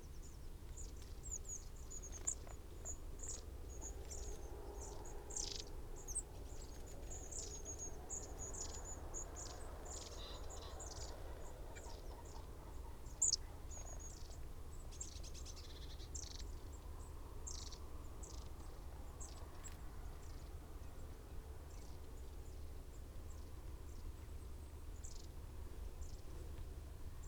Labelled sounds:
Long-tailed Tit (Aegithalos caudatus)
- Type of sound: call